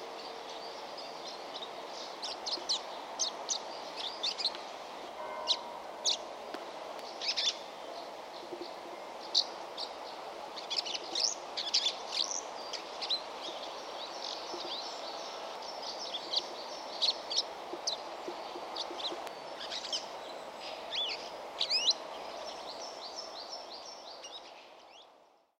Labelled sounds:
Eurasian Crag Martin (Ptyonoprogne rupestris)
- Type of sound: flight call
- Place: Sisalde, Ames, A Coruña, Galicia, Spain
- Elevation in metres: 30
- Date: 2023-01-28 11:30
- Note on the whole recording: Several calls in flight over the woodland canopy